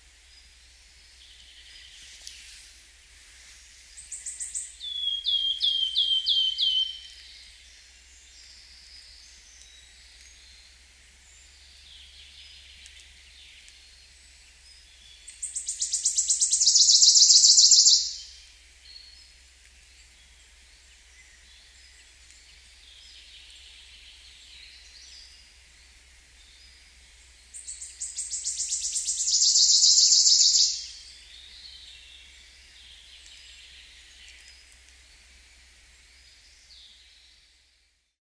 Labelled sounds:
Wood Warbler (Phylloscopus sibilatrix)
- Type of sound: song